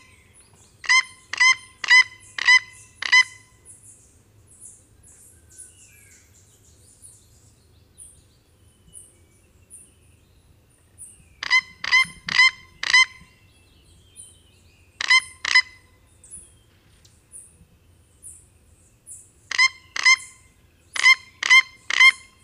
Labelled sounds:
Plate-billed Mountain Toucan (Andigena laminirostris)
- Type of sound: call